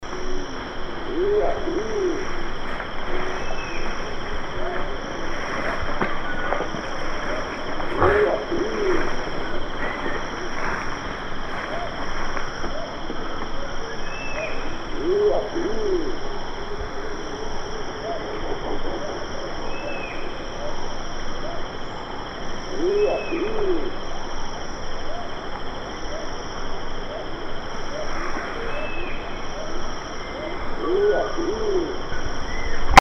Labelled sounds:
Wompoo Fruit Dove (Ptilinopus magnificus)
- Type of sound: song
- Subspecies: poliurus
- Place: Keki Lodge area, Madang Province, Papua New Guinea
- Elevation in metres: 850
- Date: 2015-08-01 08:34